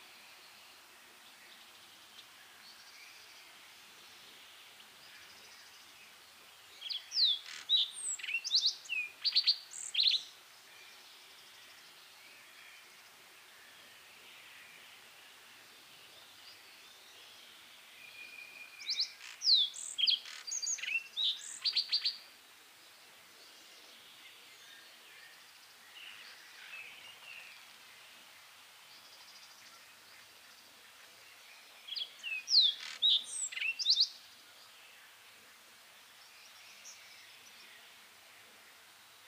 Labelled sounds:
Lark Sparrow (Chondestes grammacus)
- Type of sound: song